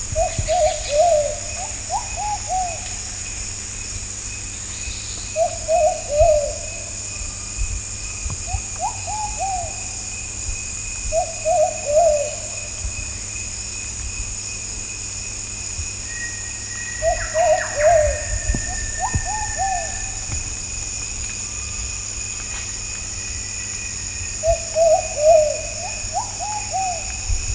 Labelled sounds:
Plumbeous Pigeon (Patagioenas plumbea)
- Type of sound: song
- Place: Cocha Cashu Biological Station, Manu National Park, Peru
- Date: 2001-09-18
- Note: series of songs; countersinging with Columba subvinacea. Habitat: Evergreen lowland forest, Flood plain forest. Ref: CC8B341